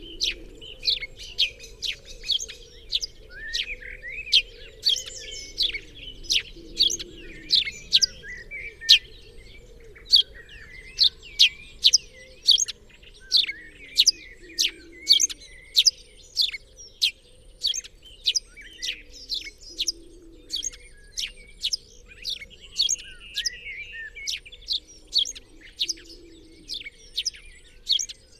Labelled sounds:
Eurasian Tree Sparrow (Passer montanus)
- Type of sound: call, flight call, song
- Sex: female, male
- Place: Ryedale District (near Helperthorpe), North Yorkshire, England, United Kingdom
- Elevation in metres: 80
- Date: 2013-04-30 05:21
- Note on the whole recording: Tree sparrow calls soundscape ... not filtered ... parabolic ... recorded close to nest